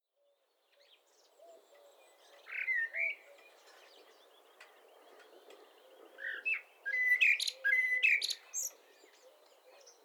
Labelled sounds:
Common Blackbird (Turdus merula)
- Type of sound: song
- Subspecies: merula
- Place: Hochdorf / Enz, Baden-Württemberg, Germany
- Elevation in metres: 360
- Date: 2022-03-20 08:10